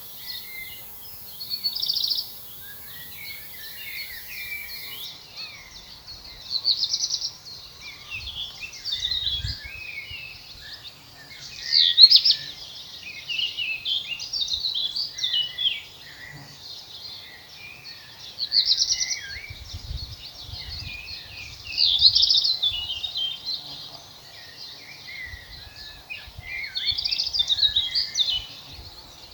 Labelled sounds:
Black Redstart (Phoenicurus ochruros)